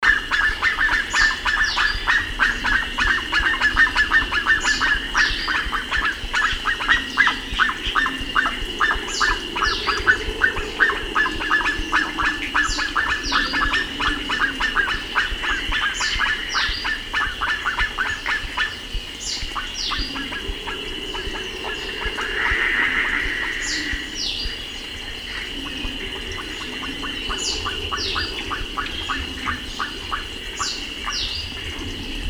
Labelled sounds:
Band-tailed Guan (Penelope argyrotis)
- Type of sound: call
- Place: El Dorado Lodge, Santa Marta, Magdalena, Colombia
- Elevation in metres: 1900
- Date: 2019-06-02 05:09